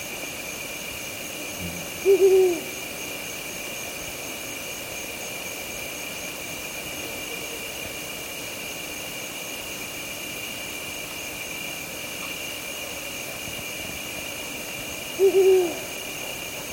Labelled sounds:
Brown Wood Owl (Strix leptogrammica)
- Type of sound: call
- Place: Tamhini, Pune, India
- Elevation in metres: 600
- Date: 2011-03-16 02:39